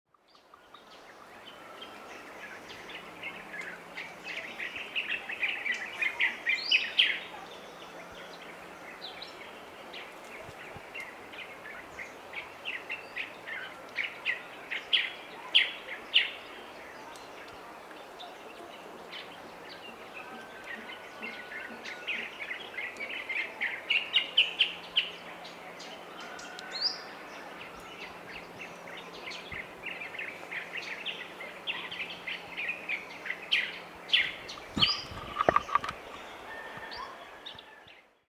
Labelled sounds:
Yellow-whiskered Greenbul (Eurillas latirostris)
- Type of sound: song
- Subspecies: latirostris
- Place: Kericho Tea Estates, Kenya
- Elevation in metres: 2000
- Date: 2017-12-01 14:00